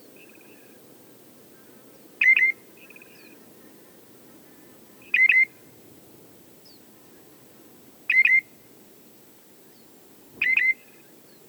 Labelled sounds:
Loggerhead Shrike (Lanius ludovicianus)
- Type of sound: song